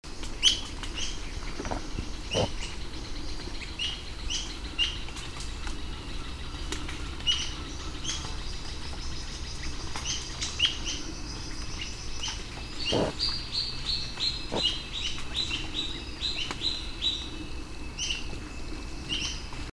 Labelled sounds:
Ferruginous Antbird (Drymophila ferruginea)
- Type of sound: ST2 simple call
- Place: Boa Nova wet forest, Bahia, Brazil
- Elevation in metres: 800
- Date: 2002-07-23 06:43
- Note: Humid forest - this is Call A in our DVD-ROM Birds of Brazil